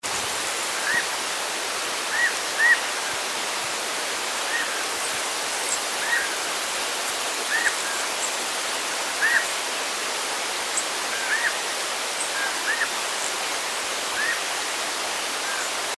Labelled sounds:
Variable Antshrike (Thamnophilus caerulescens)
- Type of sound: call
- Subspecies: dinellii
- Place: Highway 6, Jujuy/Salta border, Argentina
- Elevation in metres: 300
- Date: 2009-03-14